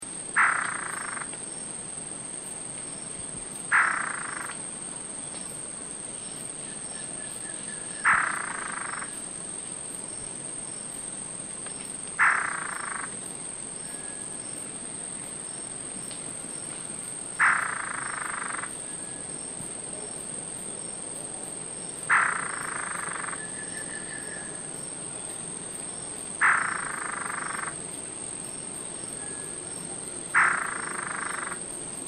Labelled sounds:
Natterer's Slaty Antshrike (Thamnophilus stictocephalus)
- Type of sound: rattles
- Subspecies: parkeri
- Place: Andrew's Camp, Noel Kempff Mercado NP, Santa Cruz, Bolivia
- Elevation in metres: 200
- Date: 1994-03-06 17:30
- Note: Certainty: 99%. Not seen, and did not sing. In muddy and open forest